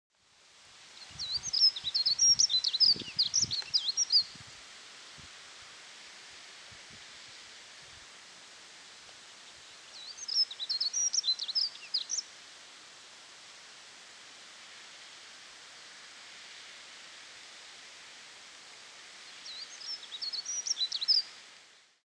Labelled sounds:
Dunnock (Prunella modularis)
- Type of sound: song
- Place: Tende, Alpes-Maritimes, Provence-Alpes-Côte d'Azur, France
- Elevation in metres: 2000
- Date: 2011-06-25 07:30